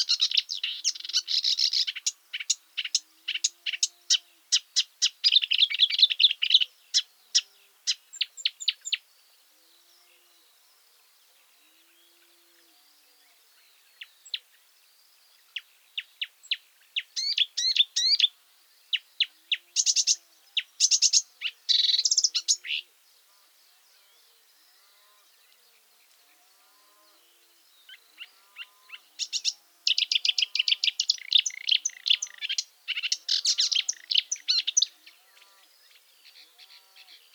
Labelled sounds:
Marsh Warbler (Acrocephalus palustris)
- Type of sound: song